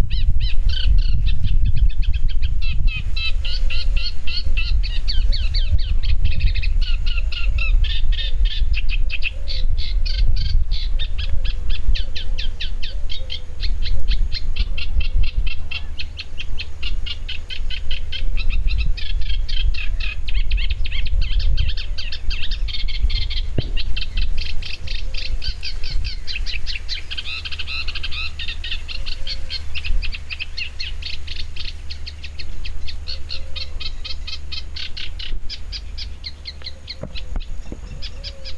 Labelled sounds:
Eurasian Reed Warbler (Acrocephalus scirpaceus)
- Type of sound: song